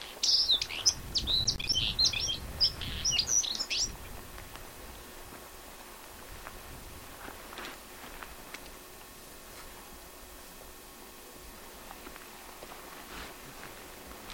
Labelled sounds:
Przevalski's Redstart (Phoenicurus alaschanicus)
- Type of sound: song